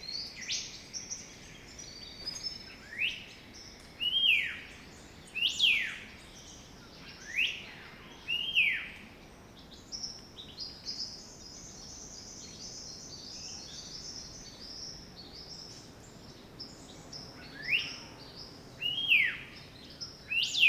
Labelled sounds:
Black-faced Monarch (Monarcha melanopsis)
- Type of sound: song